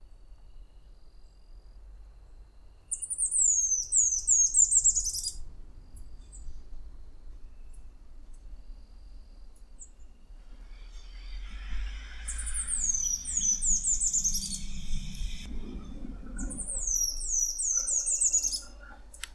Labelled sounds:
Montane Woodcreeper (Lepidocolaptes lacrymiger)
- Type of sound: song
- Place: Andes, Provincia de Paucartambo, Cuzco, Peru
- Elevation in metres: 2900
- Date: 2022-07-11 11:00